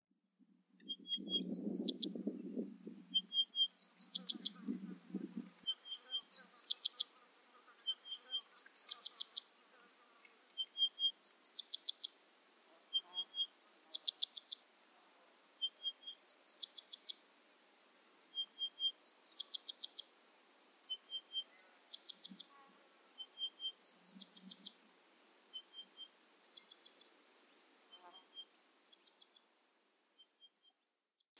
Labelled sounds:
Cloud Cisticola (Cisticola textrix)
- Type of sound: song
- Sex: male
- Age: adult
- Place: City of Matlosana (near Quest Mine), Southern DC, North West, South Africa
- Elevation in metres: 1400
- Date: 2022-03-06 15:00
- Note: Displaying for female while circling high in the air